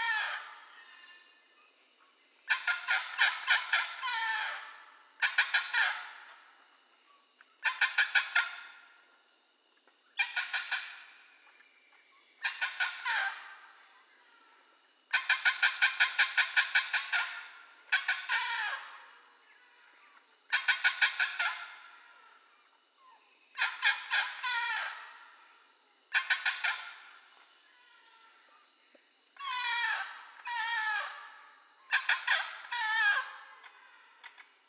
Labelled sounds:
Red-throated Caracara (Ibycter americanus)
- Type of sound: call